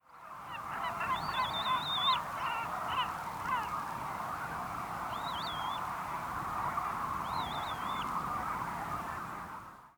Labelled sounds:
Caspian Tern (Hydroprogne caspia)
- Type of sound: begging call
- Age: juvenile
- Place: Arles, Bouches-du-Rhône, Provence-Alpes-Côte d'Azur, France
- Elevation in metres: 0
- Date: 2015-09-26 19:00
- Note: A young begging. Migration stop-over. High-pass filter (500HZ, 6dB)